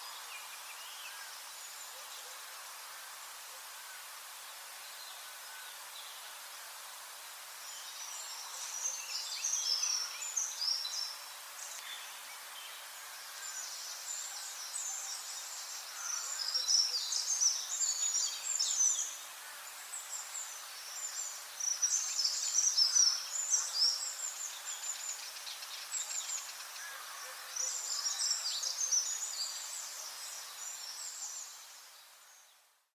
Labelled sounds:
Dunnock (Prunella modularis)
- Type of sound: song